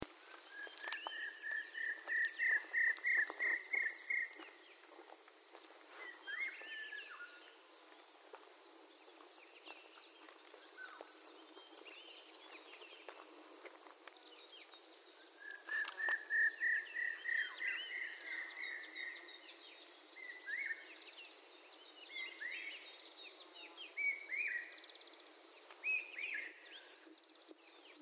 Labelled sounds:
Large Hawk-Cuckoo (Hierococcyx sparverioides)
- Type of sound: call
- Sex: male
- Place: Kunjkhadak, Almora, Uttarakhand, India
- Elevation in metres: 2500
- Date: 2016-04-08 11:00